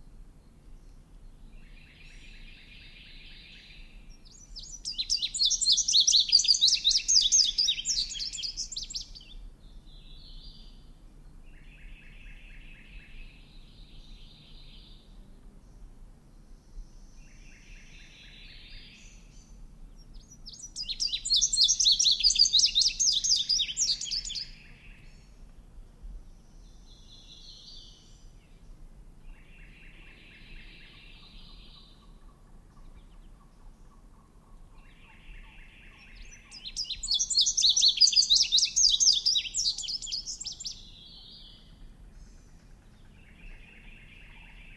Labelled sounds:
Indigo Bunting (Passerina cyanea)
- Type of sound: song